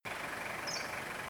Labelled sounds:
African Blue Flycatcher (Elminia longicauda)
- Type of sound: song
- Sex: male
- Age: adult
- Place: Yaounde, Bastos, near to WWF headquarters, Cameroon
- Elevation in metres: 800
- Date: 2019-02-28 07:00
- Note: Male seen and heard perched on a branch enar the trail